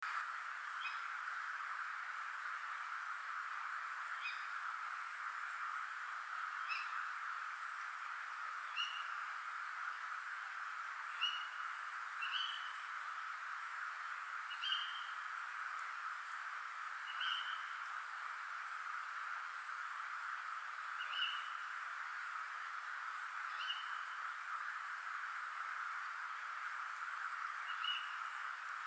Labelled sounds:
Tawny Owl (Strix aluco)
- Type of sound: call
- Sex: female
- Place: Augsburg, Siebentischwald, east of past Behringer Hof, Germany
- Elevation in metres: 500
- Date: 2017-08-14 23:30
- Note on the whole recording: in mixed forest -- sound was trapped [NO bird seen!!] ..habi:'TANE.a-TÜ-REWE' ---- this is a 4 days lasting try to record birds in moult -...i fastened my recorder on a little tree, in a seldom of humans entered place in mixed forest -- ...sorry for the 'not so nice' acustis-noise-polution: this is a waterfall of river Lech -- ( ...and cars and train of some km's away routs)